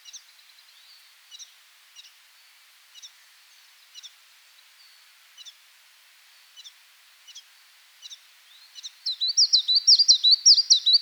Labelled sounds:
Common Chiffchaff (Phylloscopus collybita)
- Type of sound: song